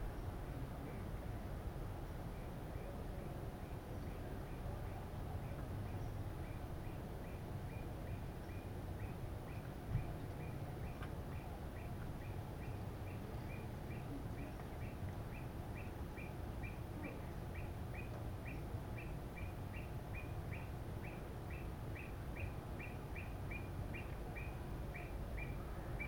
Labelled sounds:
Pied Avocet (Recurvirostra avosetta)
- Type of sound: nocturnal flight call
- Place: Bodegraven, Bodegraven-Reeuwijk, Zuid-Holland, Netherlands
- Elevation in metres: 0
- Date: 2021-04-19 22:20